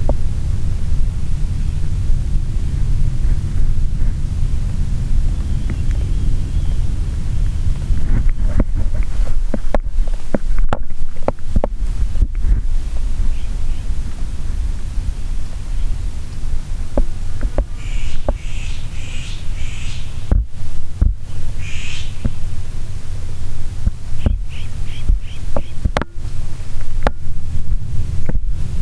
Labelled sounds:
Florida Scrub Jay (Aphelocoma coerulescens)
- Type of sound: call